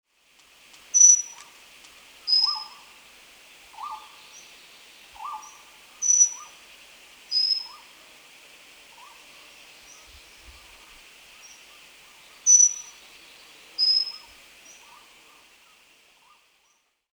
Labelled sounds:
Pygmy Cupwing (Pnoepyga pusilla)
- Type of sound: song
- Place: Mount Lang Bian, Vietnam
- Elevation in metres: 2000